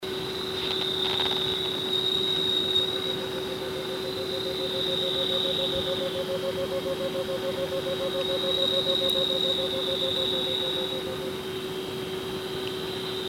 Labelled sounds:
Cinnamon Screech Owl (Megascops petersoni)
- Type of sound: song
- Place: Zamora-Chinchipe: Chinapinza at 1700 m, Ecuador
- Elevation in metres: 1700
- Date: 1990-09-16